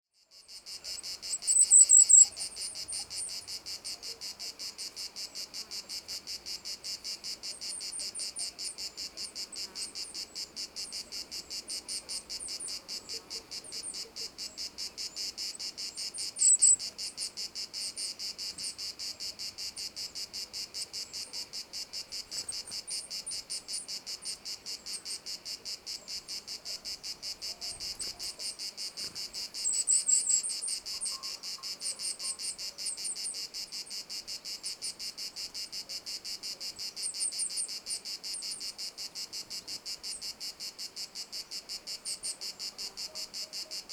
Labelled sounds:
Goldcrest (Regulus regulus)
- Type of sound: call
- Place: Escouloubre, Aude, Occitanie, France
- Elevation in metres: 2000
- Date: 2022-07-17 09:40
- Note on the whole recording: High-pass filtered. dc-r302 + clippy em272